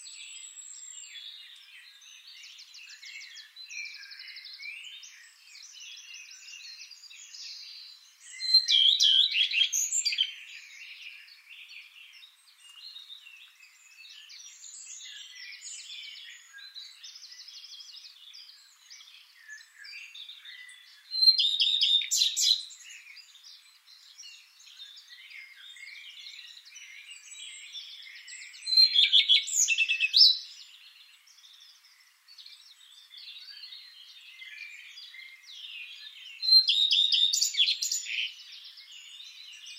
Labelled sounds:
Common Redstart (Phoenicurus phoenicurus)
- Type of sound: song